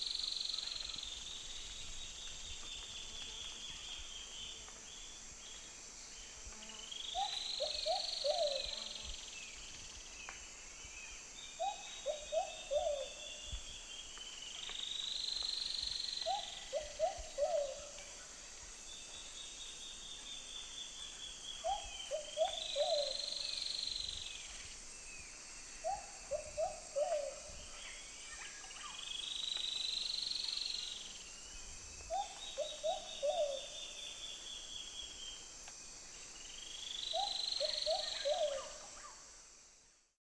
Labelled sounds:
Rufous-tailed Xenops (Microxenops milleri)
- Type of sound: song